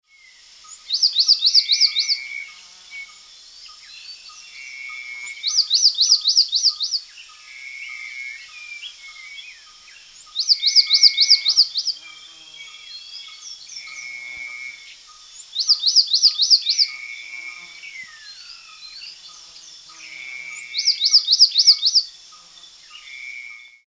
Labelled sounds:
Cabanis's Bunting (Emberiza cabanisi)
- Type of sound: song
- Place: Mutinondo Wilderness area, Northern Province, Zambia
- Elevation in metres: 1500
- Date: 2020-10-24